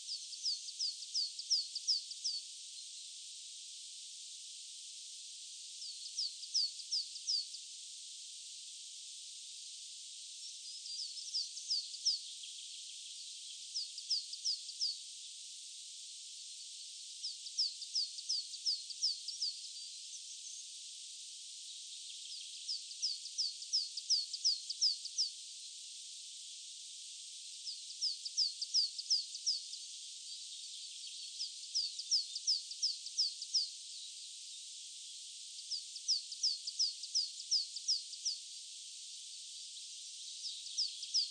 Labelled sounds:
Coal Tit (Periparus ater)
- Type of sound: song